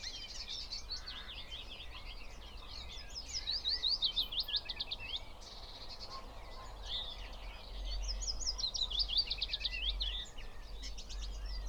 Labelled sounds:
Willow Warbler (Phylloscopus trochilus)
- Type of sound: song